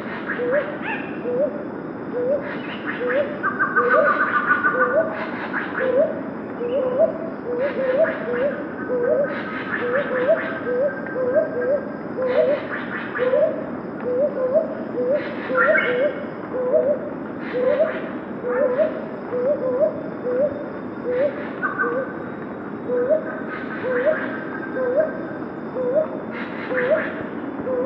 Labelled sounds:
Brown Hawk-Owl (Ninox scutulata)
- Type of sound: song